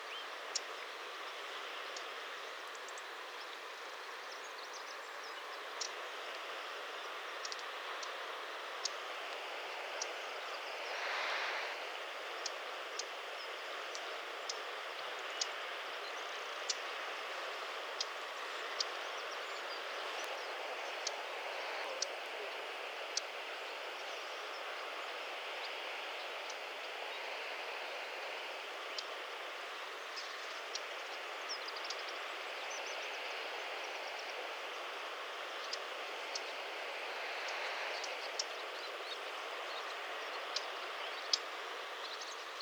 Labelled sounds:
Sedge Warbler (Acrocephalus schoenobaenus)
- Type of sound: call
- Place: Ouessant, Finistère, Bretagne, France
- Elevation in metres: 20
- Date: 2020-08-16 09:00